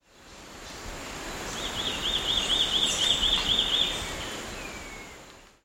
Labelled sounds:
Lemon-chested Greenlet (Hylophilus thoracicus)
- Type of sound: song
- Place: Rio Grande forest reserve, Bolívar, Venezuela
- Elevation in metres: 160